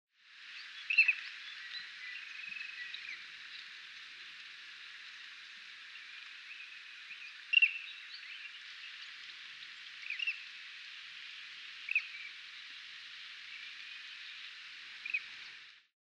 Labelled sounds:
Olive Bee-eater (Merops superciliosus)